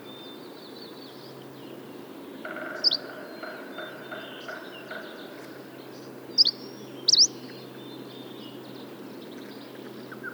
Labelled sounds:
American Dusky Flycatcher (Empidonax oberholseri)
- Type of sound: song